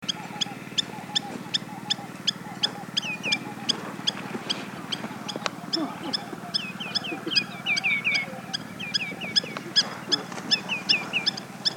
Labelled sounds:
Spur-winged Lapwing (Vanellus spinosus)
- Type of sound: call
- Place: White Volta, Upper East, Ghana
- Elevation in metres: 180
- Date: 2013-03-06 15:30